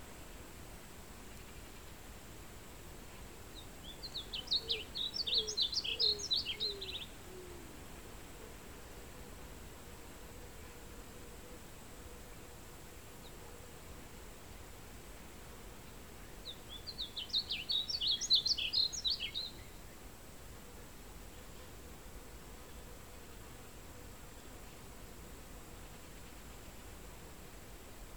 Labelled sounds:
Warbling Vireo (Vireo gilvus)
- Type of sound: song